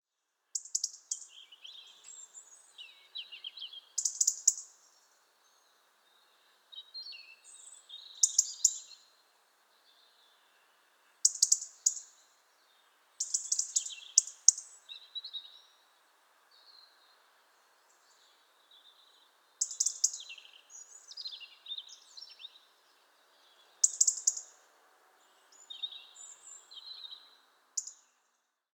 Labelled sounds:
European Robin (Erithacus rubecula)
- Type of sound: call
- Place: Great Britain (near Saint Mellons), Cardiff, Wales, United Kingdom
- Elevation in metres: 10
- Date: 2021-11-14 06:29